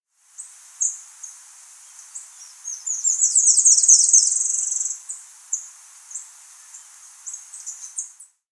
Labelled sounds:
Rufous-rumped Antwren (Euchrepomis callinota)
- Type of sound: song
- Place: Abra Patricia road, San Martín, Peru
- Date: 2007-12-30 14:30
- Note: ID certainty 100%. (Archiv. tape 523 side A track 217 seq. A)